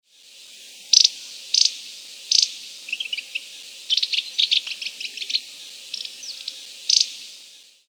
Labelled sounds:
Long-billed Crombec (Sylvietta rufescens)
- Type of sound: call, song
- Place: Bushwillow Estate, Vaalkop Dam Nature Reserve, near Beestekraal, North West, South Africa
- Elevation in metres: 1000
- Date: 2015-12-31 12:00
- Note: A digitially stitched together piece with various calls and song-like elements (but not the true song). The short, dry trills are characteristic of this species